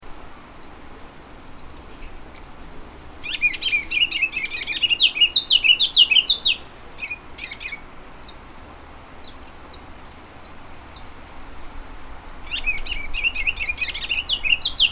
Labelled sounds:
Ruby-crowned Kinglet (Corthylio calendula)
- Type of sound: song
- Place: North Saskatchewan River east bank, Saskatoon, SK, Canada
- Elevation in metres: 500
- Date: 2013-05-08 12:23